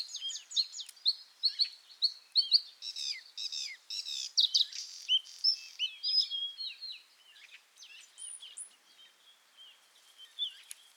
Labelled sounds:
Bluethroat (Luscinia svecica)
- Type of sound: song